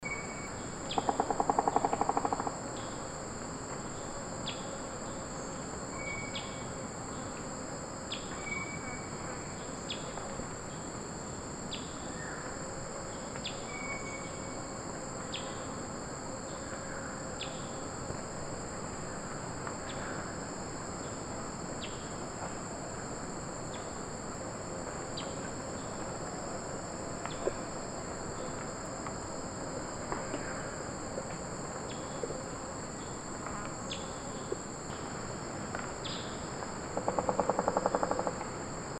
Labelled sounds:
White-bellied Woodpecker (Dryocopus javensis)
- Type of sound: drumming
- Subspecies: parvus
- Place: Teupah Selatan, Kabupaten Simeulue, Aceh, Indonesia
- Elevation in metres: 60
- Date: 2019-09-01 10:39